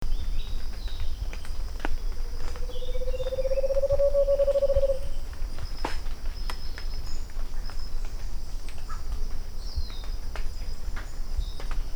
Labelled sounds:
Scaled Antpitta (Grallaria guatimalensis)
- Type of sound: song
- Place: Distrito Metropolitano de Quito, Pichincha, Parroquia Nanegalito, Nueva Granada, Hacienda Los Yumbos, Ecuador
- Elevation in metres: 1600
- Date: 2021-01-02 11:28